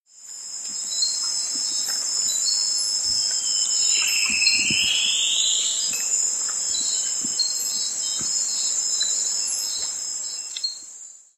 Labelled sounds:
Striped Woodcreeper (Xiphorhynchus obsoletus)
- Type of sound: song
- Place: Montsinéry-Tonnegrande, Rivière des Cascades, French Guiana
- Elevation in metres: 10
- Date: 2019-10-13 18:00